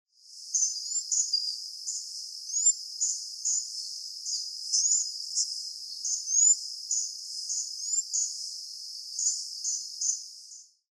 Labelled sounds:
Small Minivet (Pericrocotus cinnamomeus)
- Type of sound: call
- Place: Surrey Birds Sanctuary, Sri Lanka
- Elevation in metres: 1100
- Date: 2016-03-25 08:30
- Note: Very quiet calls, despite close range. Heavily filtered recording